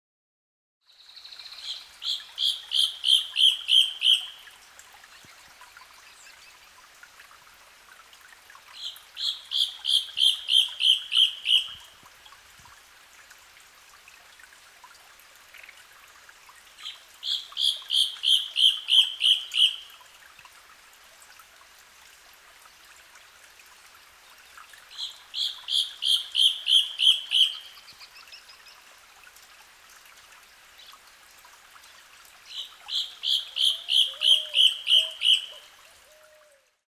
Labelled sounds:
Black-billed Scythebill (Campylorhamphus falcularius)
- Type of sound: song